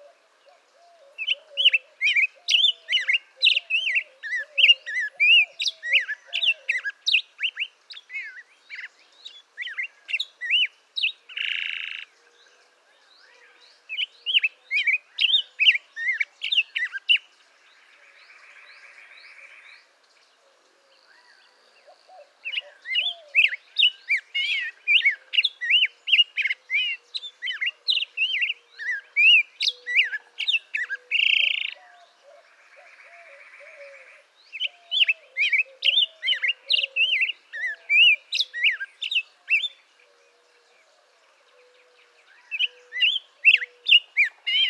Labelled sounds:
Black-headed Grosbeak (Pheucticus melanocephalus)
- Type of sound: song